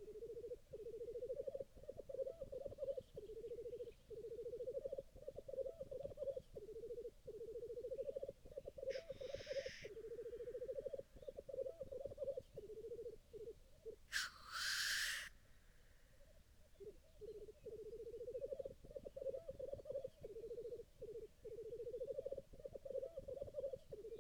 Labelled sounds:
Black Grouse (Lyrurus tetrix)